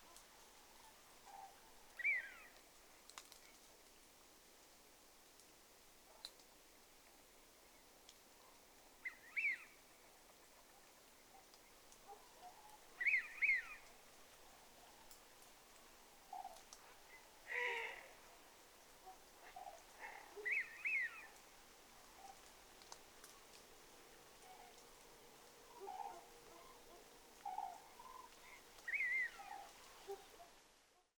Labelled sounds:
Eurasian Wigeon (Mareca penelope)
- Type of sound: call